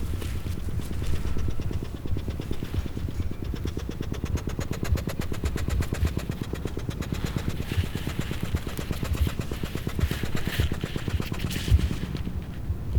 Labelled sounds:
Andean Condor (Vultur gryphus)
- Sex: female
- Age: adult
- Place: Tocancipá, Cundinamarca, Colombia
- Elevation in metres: 2700
- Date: 2020-09-04 08:00
- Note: Female individual in biopark. I share the record due to the limited vocal database for the species